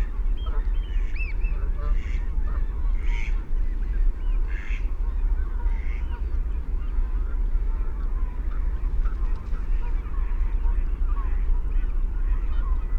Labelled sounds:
Canada Goose (Branta canadensis)
- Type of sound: call